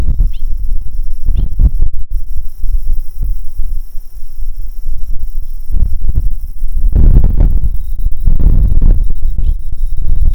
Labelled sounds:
Bobolink (Dolichonyx oryzivorus)
- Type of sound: call
- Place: 4 (near Mansfield), Red River Parish, Louisiana, United States
- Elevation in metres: 40
- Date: 2013-09-14 09:22
- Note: BAD wind. Fall migrant perched in Sesbania in moist soil unit 7